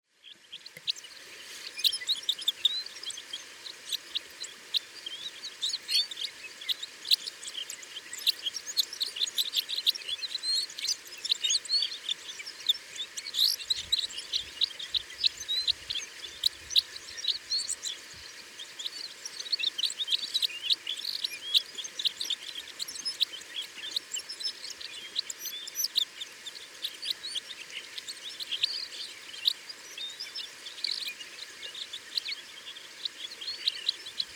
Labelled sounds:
Red Crossbill (Loxia curvirostra)
- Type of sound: song
- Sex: female, male
- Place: Vysoké Tatry, Poprad District, Prešov Region, Slovakia
- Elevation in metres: 1300
- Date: 2016-12-29 15:00
- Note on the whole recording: Communal singing - about 35 birds present, Mostly g, birds singing from the Spruce over the stream (Poprad)